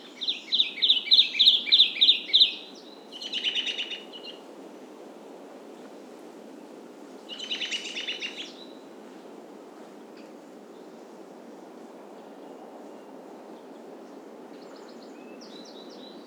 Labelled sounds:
Kentucky Warbler (Geothlypis formosa)
- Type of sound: song